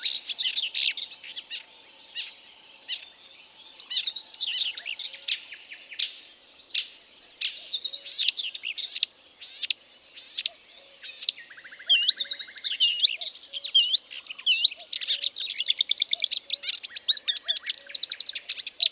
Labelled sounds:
Marsh Warbler (Acrocephalus palustris)
- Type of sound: song